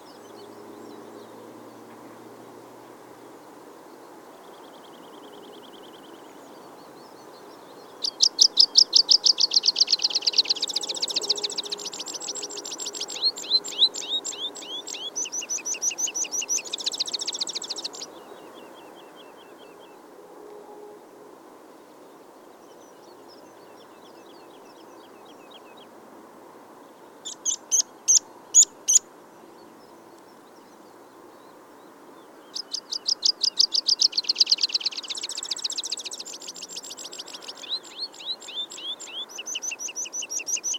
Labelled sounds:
Meadow Pipit (Anthus pratensis)
- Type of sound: song